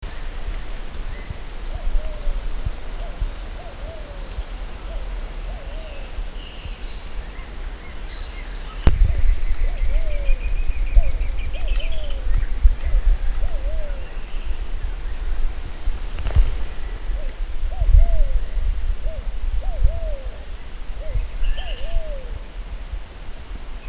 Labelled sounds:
Plain Pigeon (Patagioenas inornata)
- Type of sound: song
- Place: Finca La Belen, Camaguey, Cuba
- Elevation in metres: 120
- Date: 2014-11-30 07:00
- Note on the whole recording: Open woodland